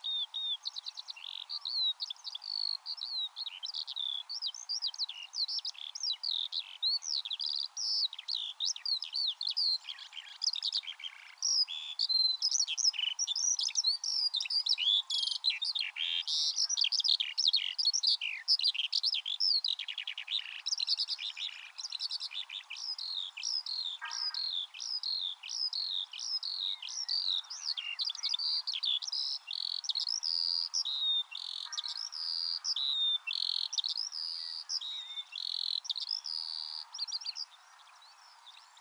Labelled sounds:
Eurasian Skylark (Alauda arvensis)
- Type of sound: song